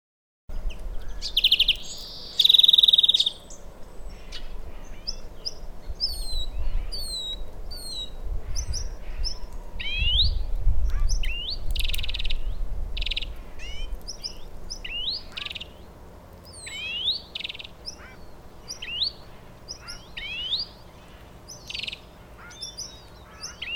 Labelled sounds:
European Greenfinch (Chloris chloris)
- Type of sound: call
- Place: Gmina Lipowiec Kościelny (near Mława), Mława County, Masovian Voivodeship, Poland
- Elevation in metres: 140
- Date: 2021-04-04 12:00